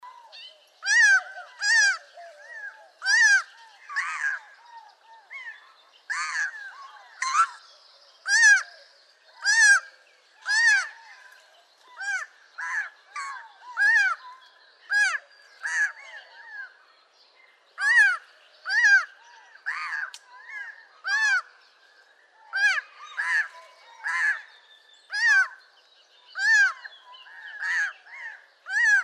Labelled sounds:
Sinaloa Crow (Corvus sinaloae)
- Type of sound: call
- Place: Alamos, Sonora, Mexico
- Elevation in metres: 300
- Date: 2018-05-14 12:02
- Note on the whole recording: flock of 50+ spread out in a number of trees, the recording emphasizing a couple of birds perched; a variety of call types